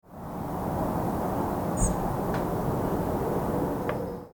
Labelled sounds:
Common Blackbird (Turdus merula)
- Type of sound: nocturnal flight call
- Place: Pihlajamäki, Helsinki, Uusimaa, Finland
- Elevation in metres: 40
- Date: 2020-07-31 23:46